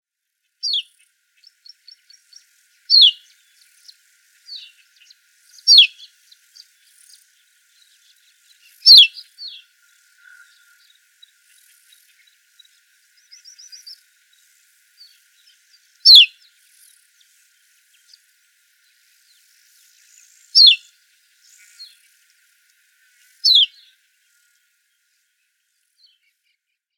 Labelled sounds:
Kalahari Scrub Robin (Cercotrichas paena)
- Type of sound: call
- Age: adult
- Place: City of Matlosana (near Hartbeesfontein), Southern DC, North West, South Africa
- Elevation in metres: 1500
- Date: 2021-03-02 09:30
- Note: Slightly different call from this bird than normal. Calling from top of thorn tree